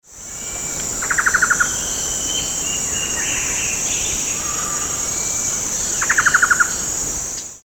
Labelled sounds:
Manu Antbird (Cercomacra manu)
- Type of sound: Call
- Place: Amazon Manu Lodge, Madre de Dios, Peru
- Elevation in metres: 260
- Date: 2011-10-12 7:24